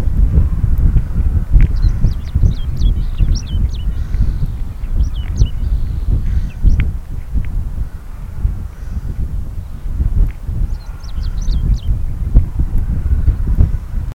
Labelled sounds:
Correndera Pipit (Anthus correndera)
- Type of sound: song